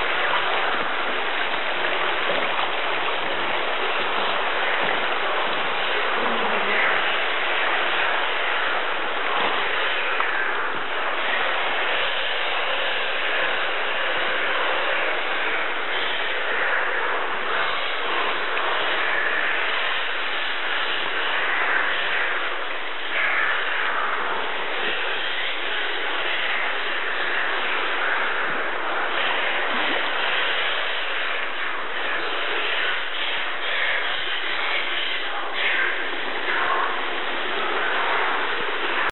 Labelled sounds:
Oilbird (Steatornis caripensis)
- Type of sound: song